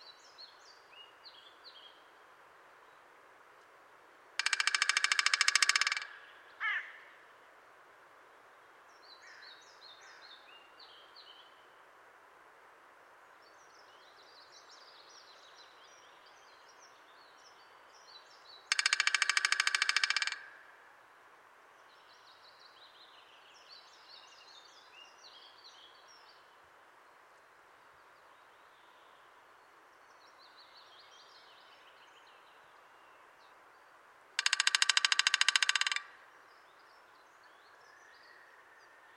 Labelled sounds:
Eurasian Three-toed Woodpecker (Picoides tridactylus)
- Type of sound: Drumming